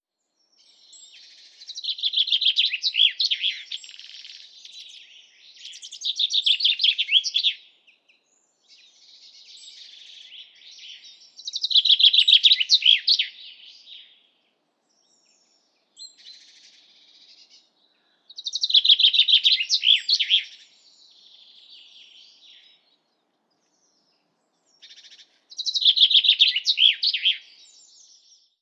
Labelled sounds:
Common Chaffinch (Fringilla coelebs)
- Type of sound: song
- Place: Baggböle, Umeå, Västerbottens län, Sweden
- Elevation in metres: 10
- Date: 2022-04-07 07:00